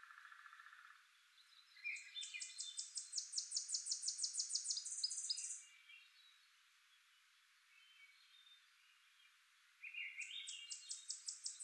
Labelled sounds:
Tennessee Warbler (Leiothlypis peregrina)
- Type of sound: song